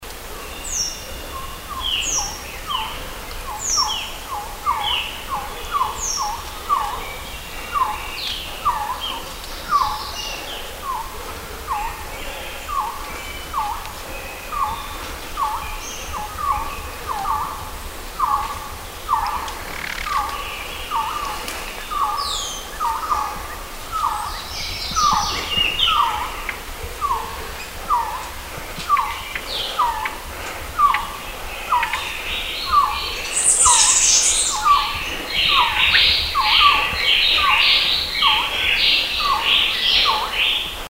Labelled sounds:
Resplendent Quetzal (Pharomachrus mocinno)
- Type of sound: song
- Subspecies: mocinno
- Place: Finca Las Nubes, forest above the coffee plantation, Guatemala
- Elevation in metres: 1900
- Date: 2013-03-06 06:00
- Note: Two distant birds, a male seen soon after crossing into some pines in mixed pine-oak forest